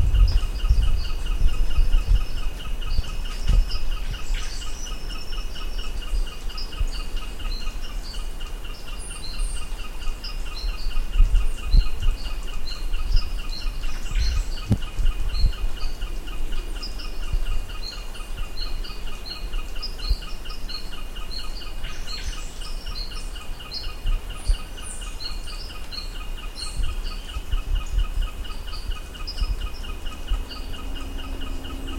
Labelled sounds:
El Oro Tapaculo (Scytalopus robbinsi)
- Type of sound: song